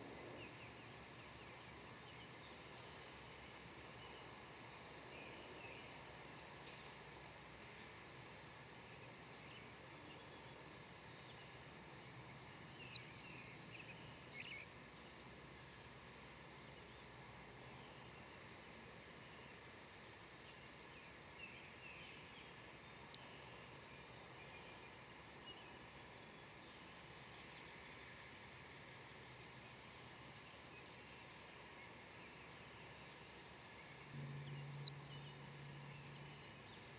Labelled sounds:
Grasshopper Sparrow (Ammodramus savannarum)
- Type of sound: song